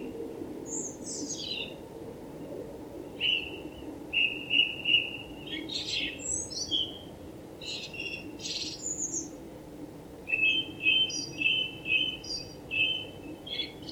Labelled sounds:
Song Thrush (Turdus philomelos)
- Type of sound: song